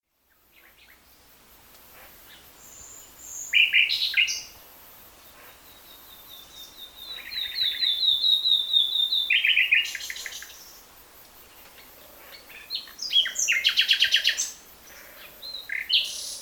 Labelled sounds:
Common Nightingale (Luscinia megarhynchos)
- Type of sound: song
- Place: Castel di Lama, AP, Italy
- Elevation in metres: 170
- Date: 2016-06-26 10:00
- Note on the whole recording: Two males singing into a thick reed bed, just few meters from each other